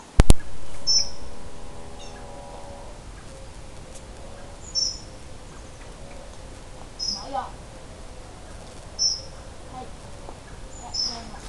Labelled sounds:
Dunnock (Prunella modularis)
- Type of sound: call
- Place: Great Britain (near Cambridge), Cambridgeshire, England, United Kingdom
- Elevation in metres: 10
- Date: 2019-07-27 13:00